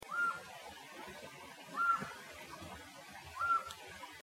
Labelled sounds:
Whitehead's Trogon (Harpactes whiteheadi)
- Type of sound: song
- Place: Silau Silau trail, Mount Kinabalu, Sabah, Borneo, Malaysia
- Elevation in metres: 1600
- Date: 2014-06-16 09:00